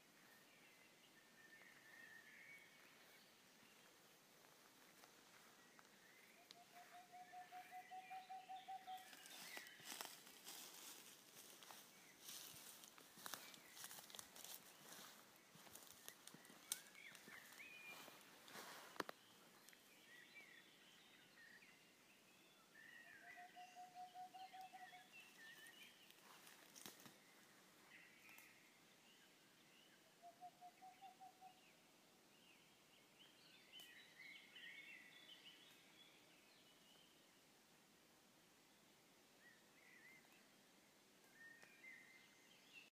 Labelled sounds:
Boreal Owl (Aegolius funereus)
- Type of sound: song